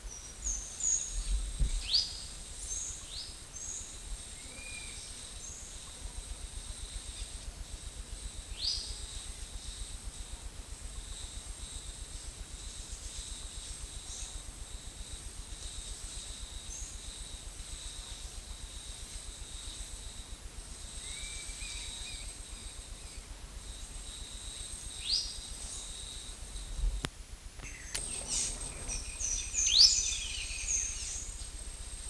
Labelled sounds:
White-winged Shrike-Tanager (Lanio versicolor)